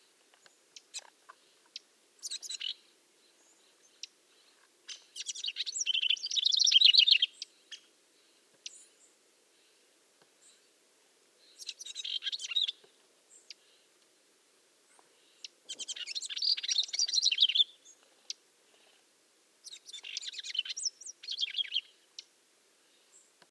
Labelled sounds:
House Wren (Troglodytes aedon)